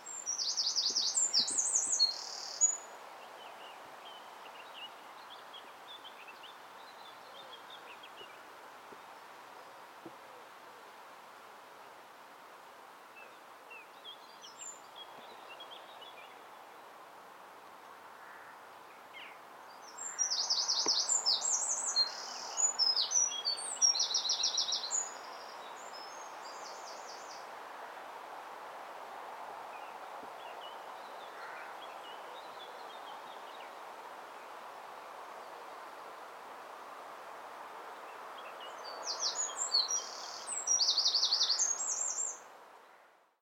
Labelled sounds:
Eurasian Wren (Troglodytes troglodytes)
- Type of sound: song